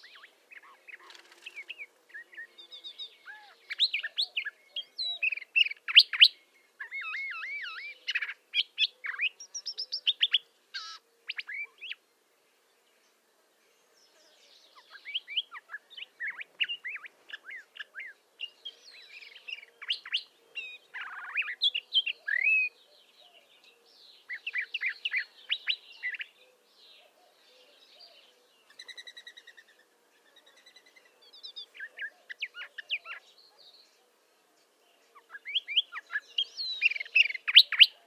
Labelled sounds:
Curve-billed Thrasher (Toxostoma curvirostre)